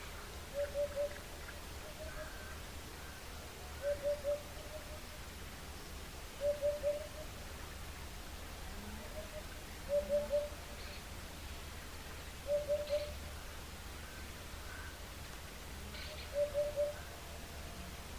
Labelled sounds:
Eurasian Hoopoe (Upupa epops)
- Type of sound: song